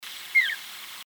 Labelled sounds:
Mountain Bluebird (Sialia currucoides)
- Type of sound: whistle
- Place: Savanna, Carroll County, Illinois, United States
- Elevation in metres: 190
- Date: 2016-12-10 08:21